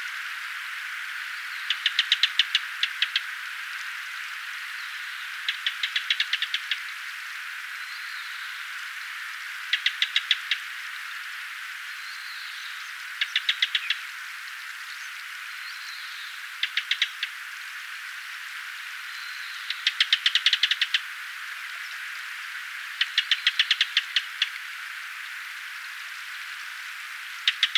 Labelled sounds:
Ring Ouzel (Turdus torquatus)